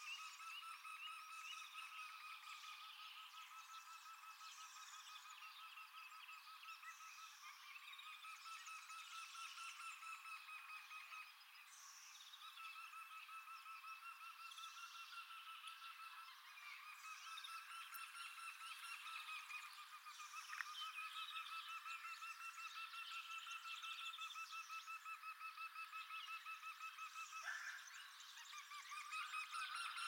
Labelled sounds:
Eurasian Wryneck (Jynx torquilla)
- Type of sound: begging call